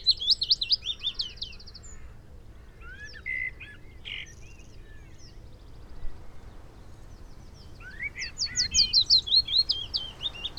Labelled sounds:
Willow Warbler (Phylloscopus trochilus)
- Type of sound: song